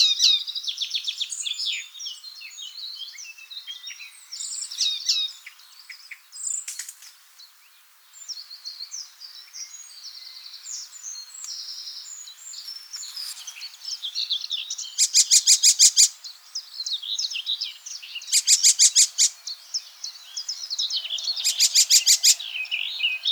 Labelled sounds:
Icterine Warbler (Hippolais icterina)